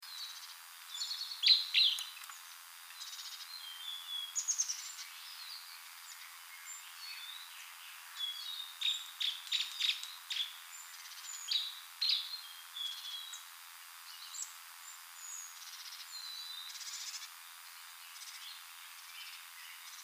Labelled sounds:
Buff-breasted Flycatcher (Empidonax fulvifrons)
- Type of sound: song
- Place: Southwestern Research Station (SWRS), Cave Creek Canyon, Chiricahua Mountains, Cochise County, Arizona, United States
- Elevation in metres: 1600
- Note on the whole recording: song phrases, one song, some kind of hard chatter interaction